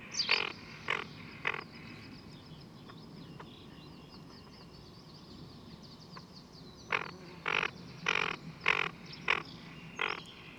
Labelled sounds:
Tufted Duck (Aythya fuligula)